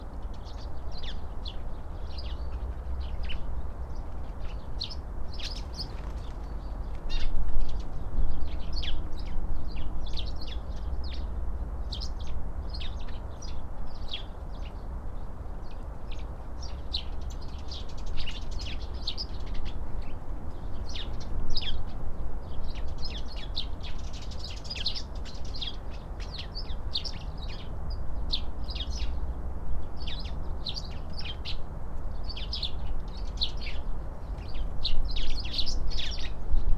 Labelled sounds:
Eurasian Tree Sparrow (Passer montanus)
- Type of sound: call, flight call
- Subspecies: montanus
- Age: adult
- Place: Bempton Cliffs, East Riding of Yorkshire, England, United Kingdom
- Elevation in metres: 90
- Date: 2019-12-13 08:38
- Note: Tree sparrow call ... not filtered ... SASS ... background noise ... birds flocking in bushes near reception ... some wind blast ... taken from extended recording